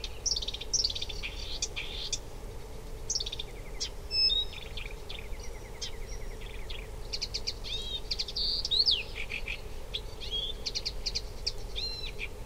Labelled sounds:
Blyth's Reed Warbler (Acrocephalus dumetorum)